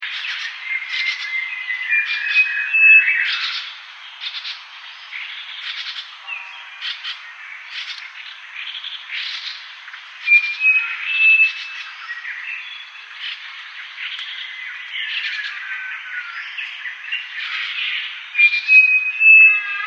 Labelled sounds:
Scaly-breasted Illadopsis (Illadopsis albipectus)
- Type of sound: song
- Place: Mabira Forest Visitor's Centre, Uganda
- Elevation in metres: 1200
- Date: 2012-08-14 11:15